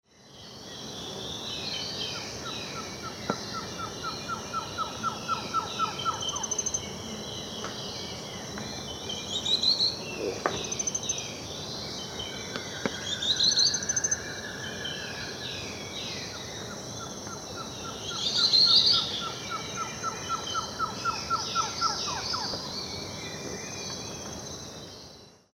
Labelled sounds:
Green-backed Trogon (Trogon viridis)
- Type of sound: song
- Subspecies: viridis
- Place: Morona-Santiago: e-slope Cord. de Cutucú: Unnsuants, Ecuador
- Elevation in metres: 650
- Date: 2002-01-20 6:19